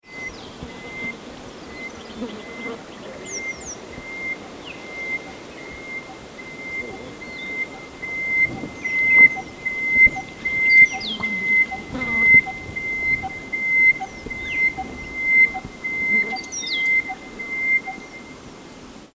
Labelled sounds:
Crested Bellbird (Oreoica gutturalis)
- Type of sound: call, song
- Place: Cunnamulla, Paroo Shire, Queensland, Australia
- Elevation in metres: 200
- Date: 2016-09-04 16:30
- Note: Unusual two note call. Begins quietly then gains volume quickly midway through call sequence